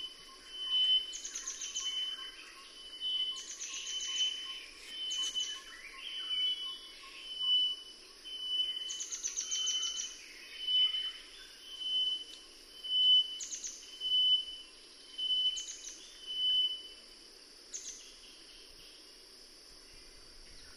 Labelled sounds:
Black-faced Rufous Warbler (Bathmocercus rufus)
- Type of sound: song